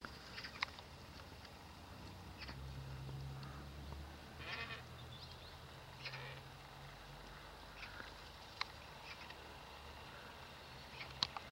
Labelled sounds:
Glossy Ibis (Plegadis falcinellus)
- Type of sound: flight call
- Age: adult
- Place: Ireland (near Kilmacleague Cross), Waterford, County Waterford, Ireland
- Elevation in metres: 10
- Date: 2014-09-21 12:48
- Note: Sound recording of the bird in flight converted from video footage taken by myself (21/09/2014). Finder (A. Allen)